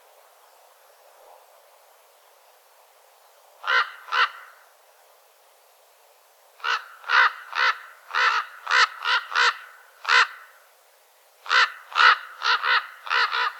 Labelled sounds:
Northern Raven (Corvus corax)
- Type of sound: call